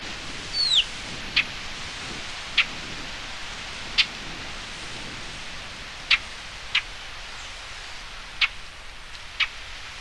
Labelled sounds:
Greyish Baywing (Agelaioides badius)
- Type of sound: call
- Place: Pantanal, Pixaim area, Mato Grosso, Brazil
- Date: 2005-07-31 15:00
- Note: ID certainty 100%. (Archiv. tape 379 side A track 10 seq. A)